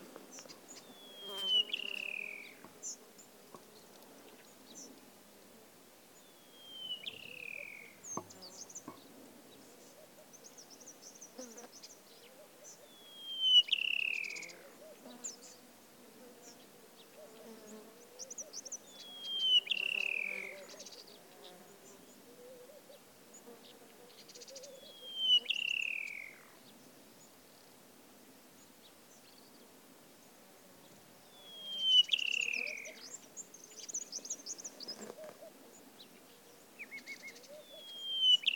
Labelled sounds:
African Rock Pipit (Anthus crenatus)
- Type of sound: song